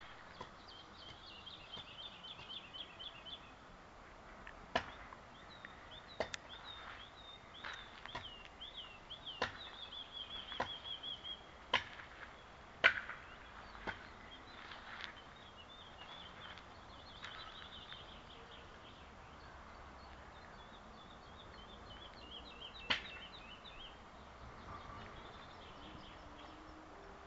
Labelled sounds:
Woodlark (Lullula arborea)
- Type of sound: song
- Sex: male
- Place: Russian Federation
- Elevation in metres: 60
- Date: 2011-05-09 09:30